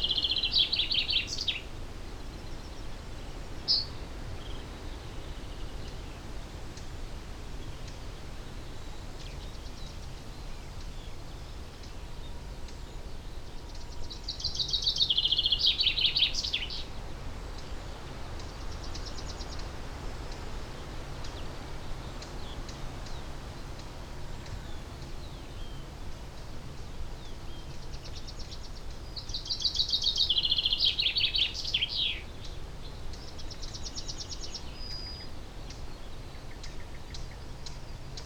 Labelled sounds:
Common Chaffinch (Fringilla coelebs)
- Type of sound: song